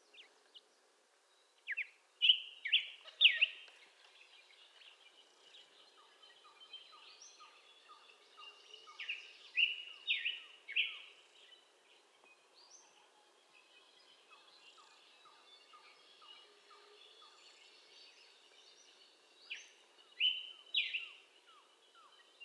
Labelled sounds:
Hepatic Tanager (Piranga hepatica)